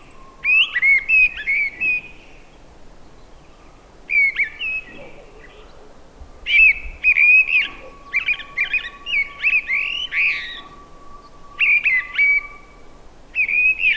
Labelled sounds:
Grey-winged Blackbird (Turdus boulboul)
- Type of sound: song